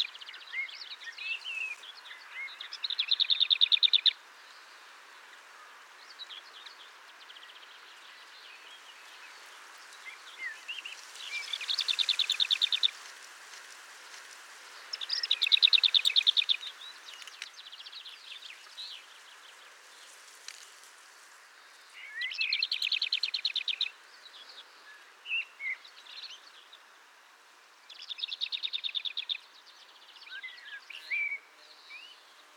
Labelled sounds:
Lesser Whitethroat (Curruca curruca)
- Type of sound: song